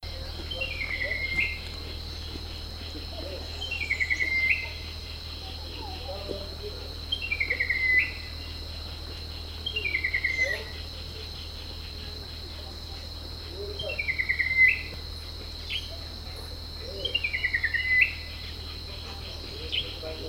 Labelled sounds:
Bocage's Bushshrike (Chlorophoneus bocagei)
- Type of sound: song
- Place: Buhoma, Bwindi Impenetrable Forest, Uganda
- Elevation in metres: 1500
- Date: 2020-03-06 08:00